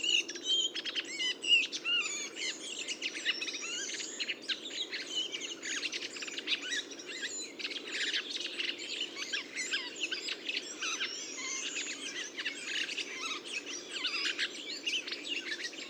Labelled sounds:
Redwing (Turdus iliacus)
- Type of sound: song